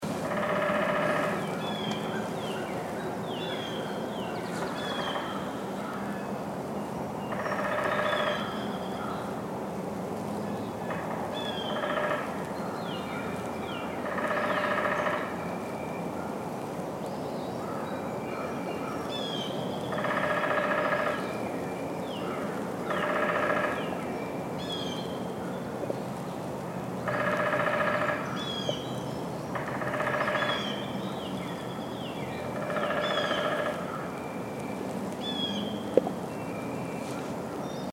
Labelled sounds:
Red-bellied Woodpecker (Melanerpes carolinus)
- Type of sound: drumming
- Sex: male
- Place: Dryden (near Ithaca), Tompkins County, New York, United States
- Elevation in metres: 320
- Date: 2021-04-07 08:00